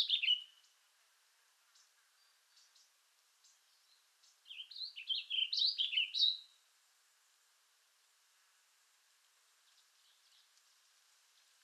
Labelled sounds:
Warbling Vireo (Vireo gilvus)
- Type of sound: song